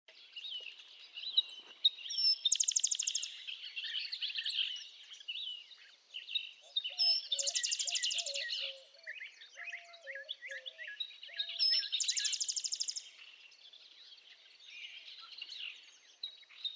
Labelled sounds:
Rufous-winged Sparrow (Peucaea carpalis)
- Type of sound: song
- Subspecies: carpalis
- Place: Silver Creek, Perilla Mountains, Cochise County, Arizona, United States
- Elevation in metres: 1300
- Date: 2015-07-19 05:40
- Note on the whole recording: seen by now; same individual as prior recording; near edge of its range; interval shortened at 0:26 and 0:35, quality improving